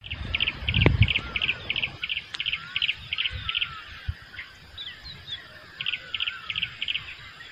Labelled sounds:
Yellow-breasted Apalis (Apalis flavida)
- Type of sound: song
- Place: Mandegee farm, oloitoktok, Kenya
- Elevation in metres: 1500
- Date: 2020-10-27 7:55